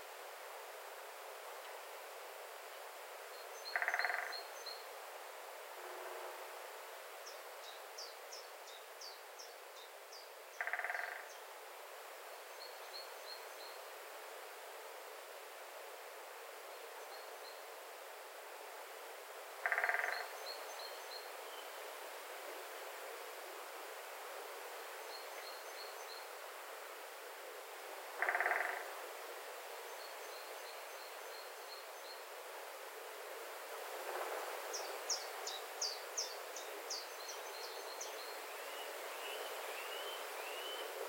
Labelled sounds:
Great Spotted Woodpecker (Dendrocopos major)
- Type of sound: drumming